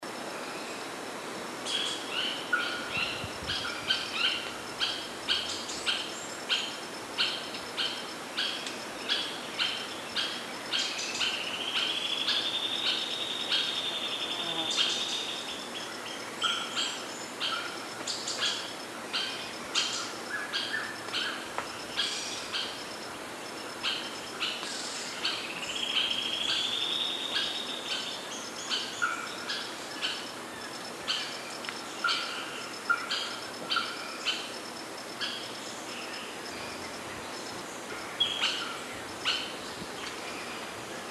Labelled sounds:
Pernambuco Foliage-gleaner (Automolus lammi)
- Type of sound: call
- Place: Estação Ecológica de Murici, Murici, Alagoas, Brazil
- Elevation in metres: 540
- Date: 2002-10-11 7:31
- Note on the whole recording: DCB 429-7j, after play-back of the song